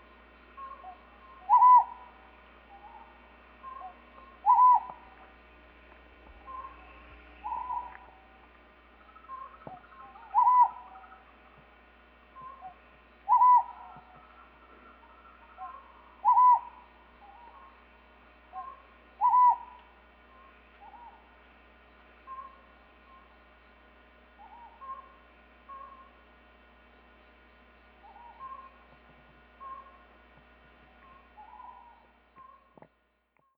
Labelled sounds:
Ryukyu Scops Owl (Otus elegans)
- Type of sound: song